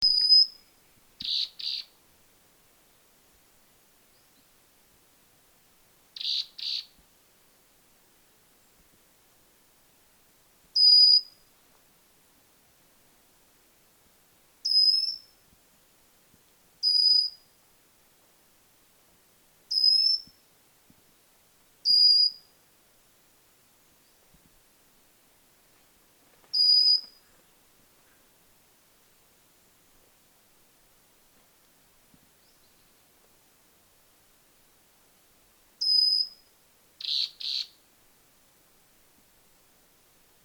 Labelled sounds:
Pygmy Cupwing (Pnoepyga pusilla)
- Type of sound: song
- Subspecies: everetti
- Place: Poco Ranaka, Flores, Indonesia
- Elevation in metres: 1200
- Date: 2011-12-09 9:00